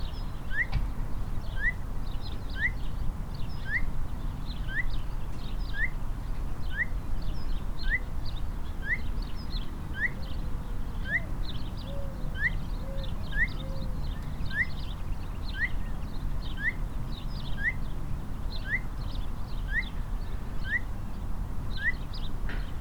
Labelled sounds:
Phainopepla (Phainopepla nitens)
- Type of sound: call
- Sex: male
- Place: Tucson, Pima County, Arizona, United States
- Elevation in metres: 700
- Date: 2017-02-10 17:30
- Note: One section of a very long recording of repeated calls with no pause. Bird was in a mesquite tree. The day was sunny and pleasantly warm, no breeze